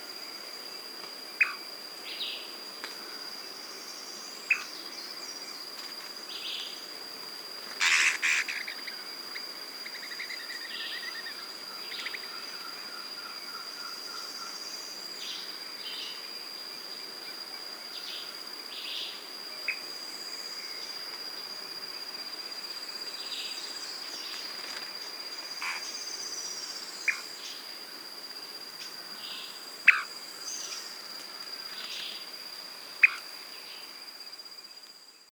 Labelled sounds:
Olivaceous Elaenia (Elaenia mesoleuca)
- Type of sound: Two different calls and sound of interaction